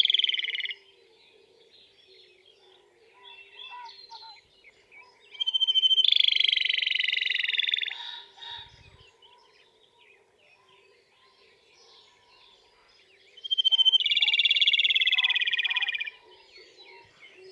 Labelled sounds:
Rufous-tailed Robin (Larvivora sibilans)